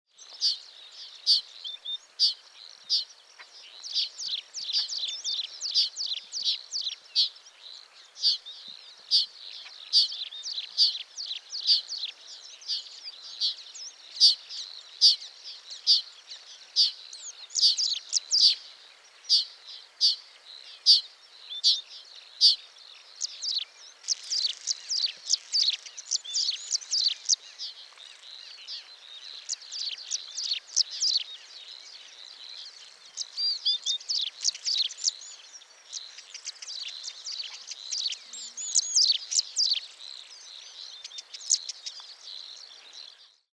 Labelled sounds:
Montane Widowbird (Euplectes psammacromius)
- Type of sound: call and song
- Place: Plains around Chelinda, Nyika NP, Malawi
- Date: 2017-12-11 06:15